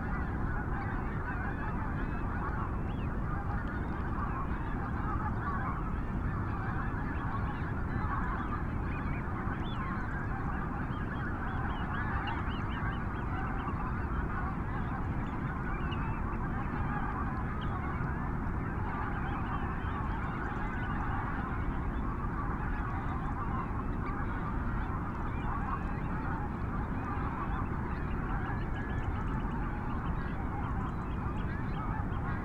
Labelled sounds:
Pink-footed Goose (Anser brachyrhynchus)